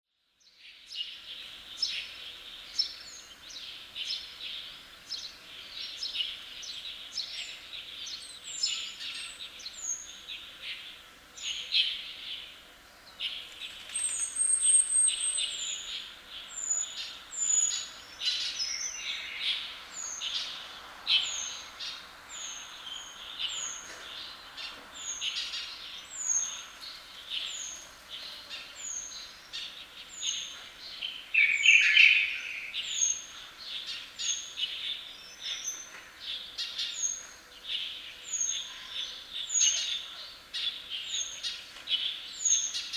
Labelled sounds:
Chinese Blackbird (Turdus mandarinus)
- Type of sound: call
- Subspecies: mandarinus
- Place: Tianlin Community, Shanghai, China
- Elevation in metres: 10
- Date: 2022-05-10 07:00
- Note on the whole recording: Mic: Rode VideoMic NTG Rec: Tascam DR-100mkIII high pitched downslurred "seers" from a motionless bird, function unclear, perhaps warning or contacting